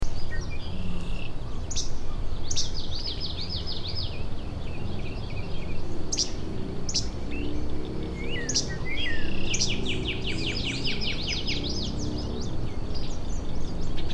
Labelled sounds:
Least Flycatcher (Empidonax minimus)
- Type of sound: song
- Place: Prairie Center (near Olathe), Johnson County, Kansas, United States
- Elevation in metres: 300
- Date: 2017-05-15 07:55
- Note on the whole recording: Natural che-bek song from bird flitting around in open woodland grove adjacent to main trail